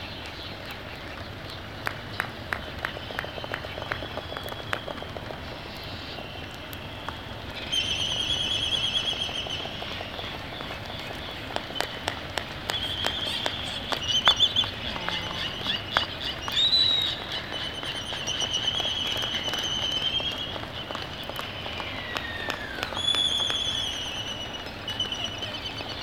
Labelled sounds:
Laysan Albatross (Phoebastria immutabilis)